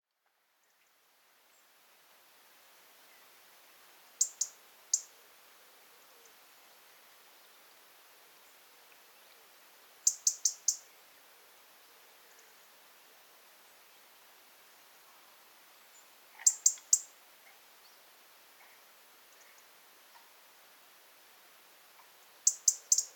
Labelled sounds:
European Robin (Erithacus rubecula)
- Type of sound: call
- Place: Valle del Guadiato (near Villaviciosa de Córdoba), Córdoba, Andalucía, Spain
- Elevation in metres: 320
- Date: 2023-11-21